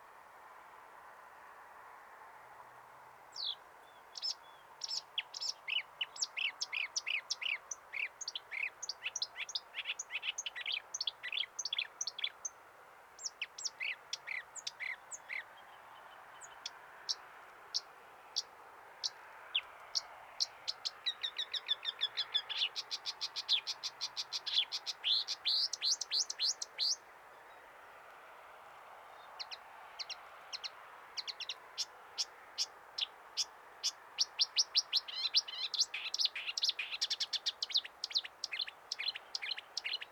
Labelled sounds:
Marsh Warbler (Acrocephalus palustris)
- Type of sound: song